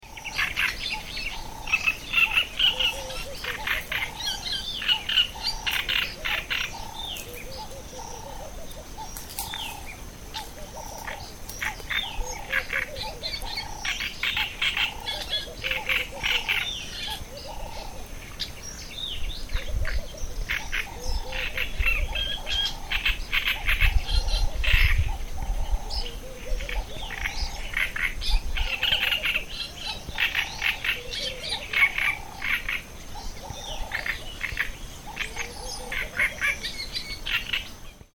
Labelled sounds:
Great Reed Warbler (Acrocephalus arundinaceus)
- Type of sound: song
- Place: Réserve de la Rusizi, Burundi
- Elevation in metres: 770
- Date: 2011-01-30 09:00